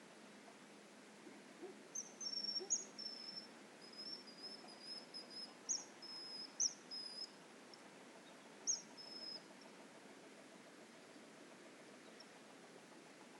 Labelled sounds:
Common Kingfisher (Alcedo atthis)
- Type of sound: song
- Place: Ballyvoge, Cork, County Cork, Ireland
- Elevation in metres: 20
- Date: 2022-08-21 07:00